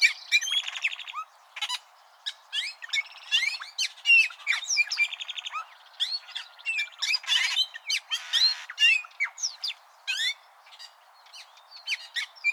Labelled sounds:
Austral Blackbird (Curaeus curaeus)
- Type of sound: song